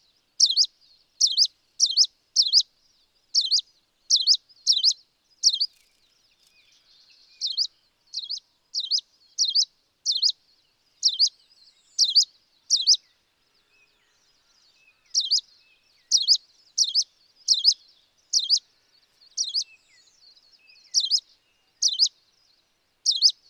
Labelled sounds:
Hume's Leaf Warbler (Phylloscopus humei)
- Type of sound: call